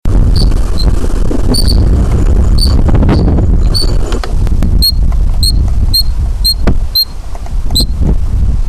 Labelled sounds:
Dwarf Tinamou (Taoniscus nanus)
- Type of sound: call
- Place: Cristalina, Ribeirão das Lages, GO, Brazil
- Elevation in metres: 775
- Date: 2008-07-14 17:30
- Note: Fragments, valley of cerrado